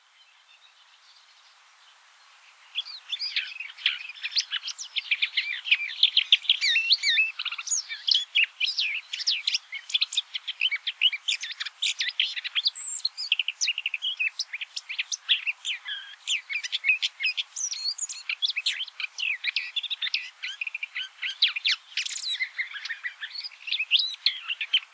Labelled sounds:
Paddyfield Warbler (Acrocephalus agricola)
- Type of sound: subsong
- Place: Kyzylkol lake, South Kazakhstan province, Kazakhstan
- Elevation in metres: 340
- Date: 2012-04-30 07:30
- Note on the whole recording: bird at desert stopover site